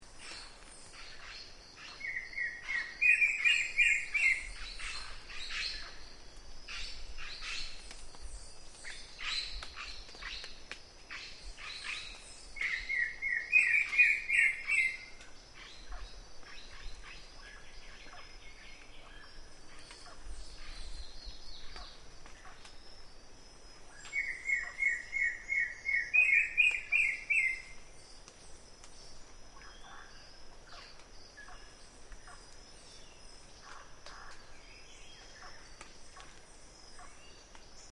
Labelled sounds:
Goeldi's Antbird (Percnostola goeldii)
- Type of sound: song
- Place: Manu Learning Center, Madre de Dios, Peru
- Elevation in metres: 500
- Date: 2011-05-29 06:17
- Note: two individuals near the "bio-garden"